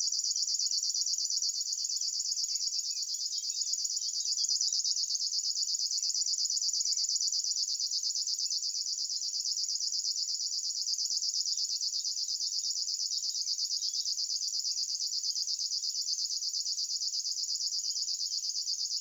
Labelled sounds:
River Warbler (Locustella fluviatilis)
- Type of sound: song